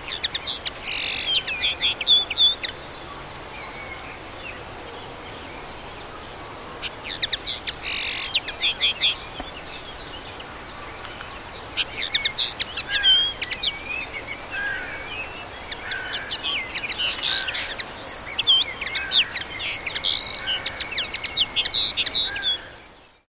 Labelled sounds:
Common Linnet (Linaria cannabina)
- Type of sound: song